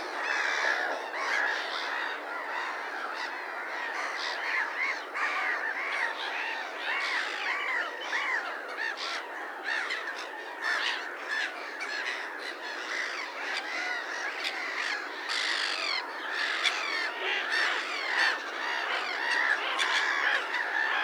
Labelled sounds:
Black-headed Gull (Chroicocephalus ridibundus)